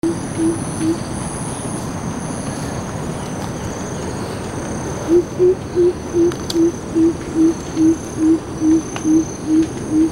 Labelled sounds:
Greater Coucal (Centropus sinensis)
- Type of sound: call
- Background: Lineated Barbet (Megalaima lineata), Javan myna (Acridotheres javanicus)
- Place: Green corridor @ Blackmoor Drive, Singapore
- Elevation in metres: 30
- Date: 2017-02-08 19:00